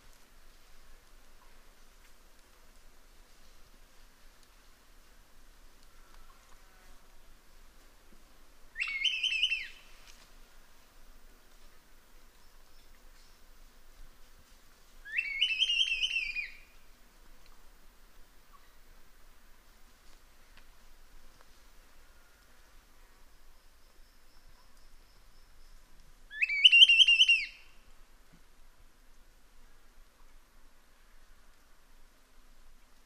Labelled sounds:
Bright-rumped Attila (Attila spadiceus)
- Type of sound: call